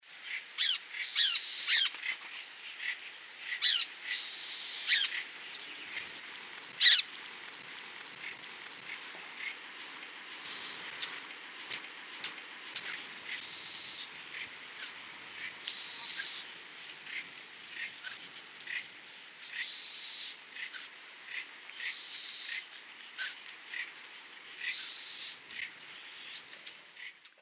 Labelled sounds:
Red-legged Honeycreeper (Cyanerpes cyaneus)
- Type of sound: call
- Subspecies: holti
- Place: Pirenopolis. Pirineus State Park, Brazil
- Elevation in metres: 1300
- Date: 1999-07-12 11:10
- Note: Serra dos Pireneus. Cerrado. In parking area below peak. Two different calls of a pair foraging in a small fruiting tree